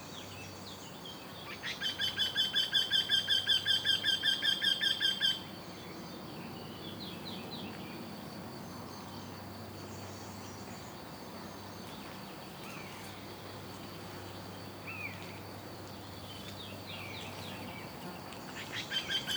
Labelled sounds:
Eurasian Wryneck (Jynx torquilla)
- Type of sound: song